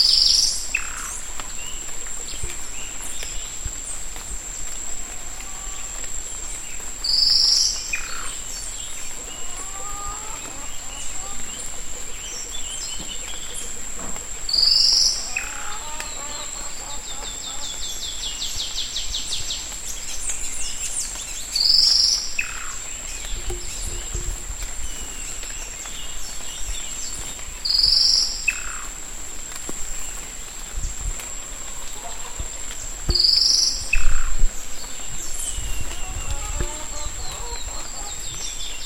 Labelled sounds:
Bay Wren (Cantorchilus nigricapillus)